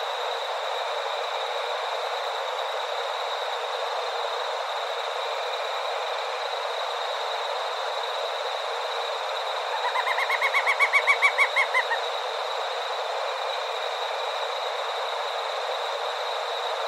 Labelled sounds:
Koepcke's Screech Owl (Megascops koepckeae)
- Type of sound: song